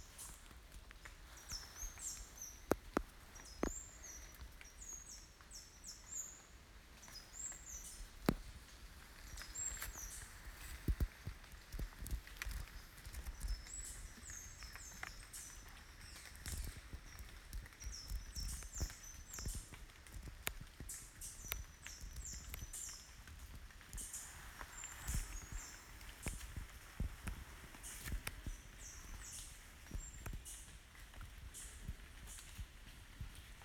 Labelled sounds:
Orange-billed Sparrow (Arremon aurantiirostris)